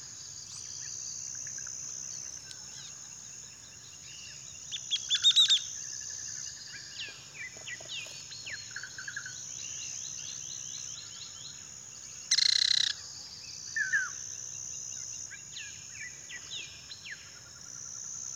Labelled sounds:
Mouse-colored Tyrannulet (Phaeomyias murina)
- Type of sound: song